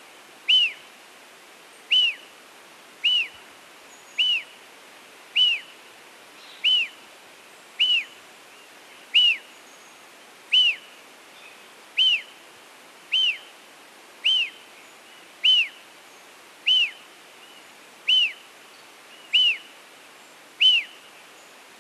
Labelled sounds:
Chilean Elaenia (Elaenia chilensis)
- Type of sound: alarm call